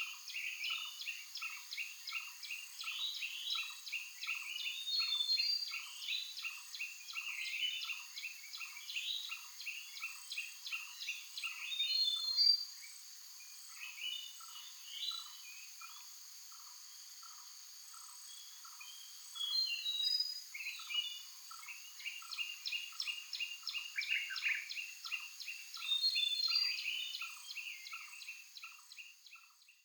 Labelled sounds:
Yellow-bellied Warbler (Abroscopus superciliaris)
- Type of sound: song